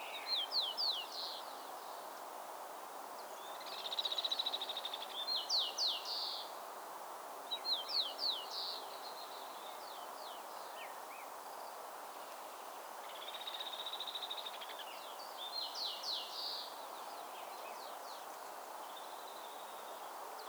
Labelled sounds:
Crag Chilia (Ochetorhynchus melanurus)